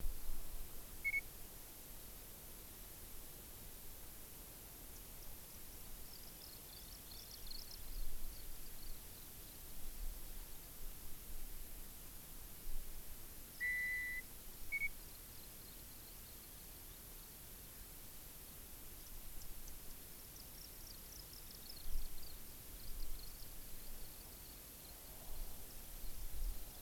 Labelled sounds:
Night Parrot (Pezoporus occidentalis)
- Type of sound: call
- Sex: female, male
- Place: Little Sandy Desert, Shire of Wiluna, Western Australia, Australia
- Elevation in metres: 500
- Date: 2017-03-16 04:52
- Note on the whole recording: Female didit call, followed by male-female antiphonal duet (a hollow whistle initiating a didit response shortly afterwards) at 0:12 and 0:44. Location displaced to protect site